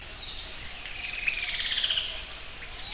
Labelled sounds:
Buff-throated Foliage-gleaner (Automolus ochrolaemus)